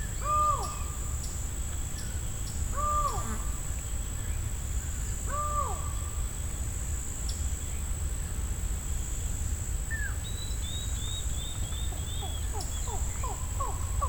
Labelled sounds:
Collared Forest Falcon (Micrastur semitorquatus)
- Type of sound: song